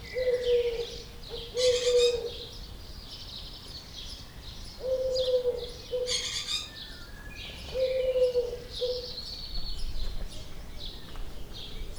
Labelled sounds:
Eurasian Collared Dove (Streptopelia decaocto)